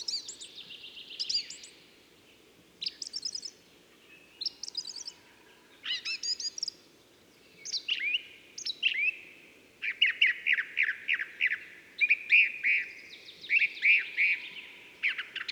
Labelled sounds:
Song Thrush (Turdus philomelos)
- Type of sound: song